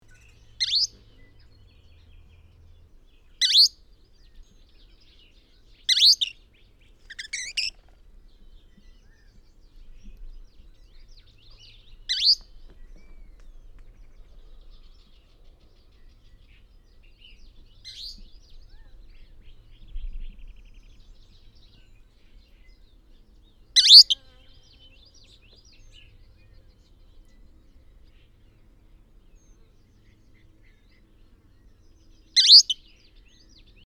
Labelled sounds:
Thick-billed Kingbird (Tyrannus crassirostris)
- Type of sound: call
- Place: Arivaca Cienega, Pima Co., Arizona, United States
- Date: 2009-05-22 11:00